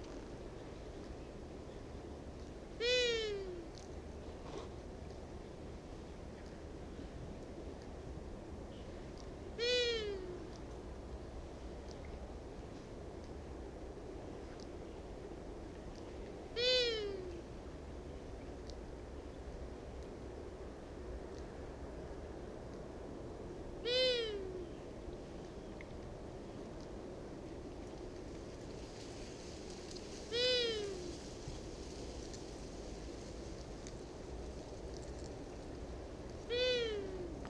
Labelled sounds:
Long-eared Owl (Asio otus)
- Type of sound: song